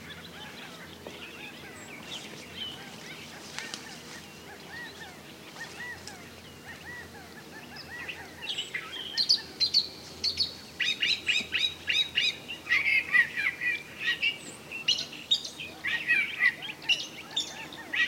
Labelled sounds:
California Thrasher (Toxostoma redivivum)
- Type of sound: song